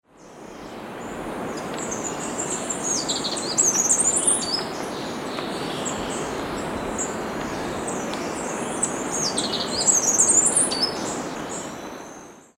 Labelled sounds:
Mountain Wren (Troglodytes solstitialis)
- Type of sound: song
- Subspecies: solstitialis
- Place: Napo: 'Cabañas San Isidro', 1-2 km SW Cosanga, Ecuador
- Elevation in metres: 2050